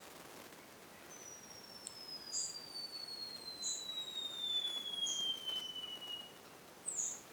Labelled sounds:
Sharpbill (Oxyruncus cristatus)
- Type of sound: song
- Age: adult
- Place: Santo André, Santo André, São Paulo, Brazil
- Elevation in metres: 900
- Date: 2023-07-15 12:30